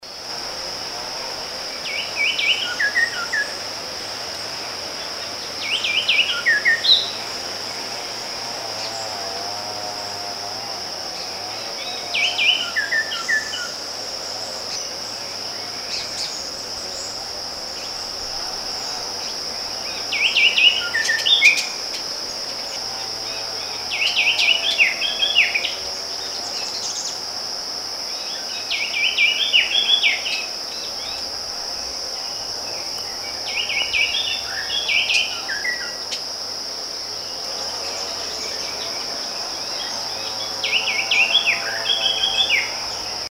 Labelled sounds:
Rwenzori Hill Babbler (Sylvia atriceps)
- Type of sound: song
- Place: Mount Oku, Bamenda Highlands, Cameroon
- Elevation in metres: 2500
- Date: 2012-04-05
- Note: The sad sound of chainsaws was a constant reminder that there might not be much to bird soon